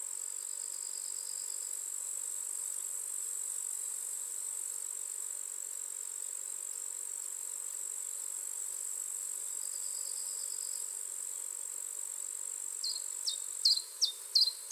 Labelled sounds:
Common Chiffchaff (Phylloscopus collybita)
- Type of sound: song
- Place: Bobingen / Schwettinger -in Bayern, Germany
- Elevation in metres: 516
- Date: 2018-07-19